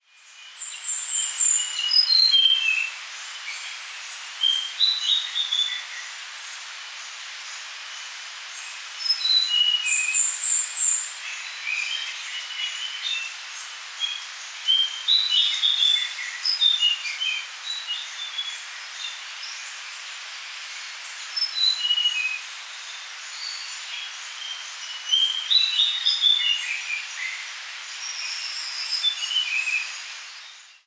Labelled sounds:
Mangrove Blue Flycatcher (Cyornis rufigastra)
- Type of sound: song
- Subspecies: philippinensis
- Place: Mambukal, Murcia, Negros Occidental, Western Visayas, Philippines
- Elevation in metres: 400
- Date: 2012-03-15 08:00